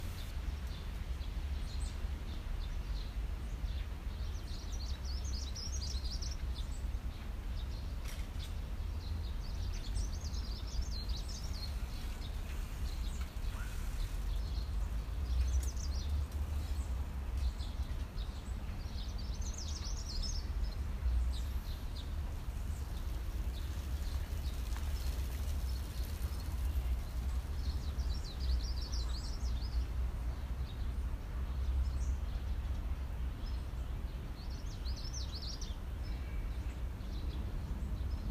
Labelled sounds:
Two-barred Warbler (Phylloscopus plumbeitarsus)
- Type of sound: song
- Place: Beijing, Peking University Campus, China
- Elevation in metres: 50
- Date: 2017-05-25 8:51